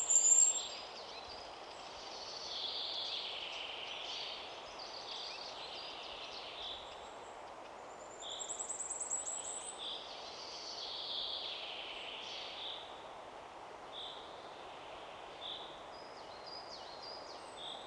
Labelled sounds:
Hazel Grouse (Tetrastes bonasia)
- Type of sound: song